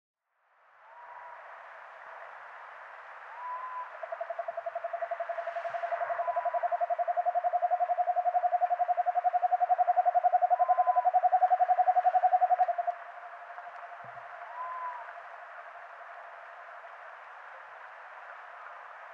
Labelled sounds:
Yungas Screech Owl (Megascops hoyi)